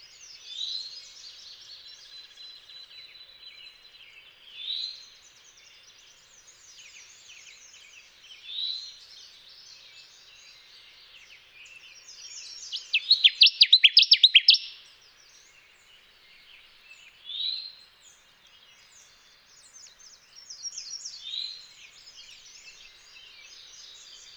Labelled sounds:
Connecticut Warbler (Oporornis agilis)